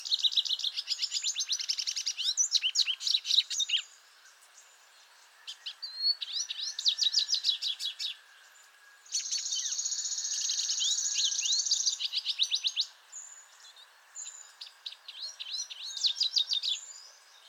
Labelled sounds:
Lesser Goldfinch (Spinus psaltria)
- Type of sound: song
- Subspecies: psaltria
- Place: Parque Estatal Sierra Morelos, Toluca de Lerdo, Toluca, Estado de México, Mexico
- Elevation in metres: 2700
- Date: 2022-07-12 07:14